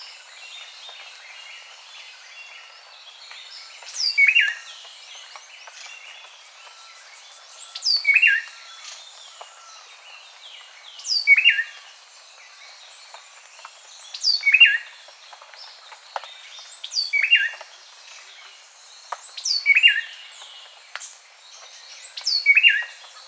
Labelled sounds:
Grey-breasted Wood Wren (Henicorhina leucophrys)
- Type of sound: song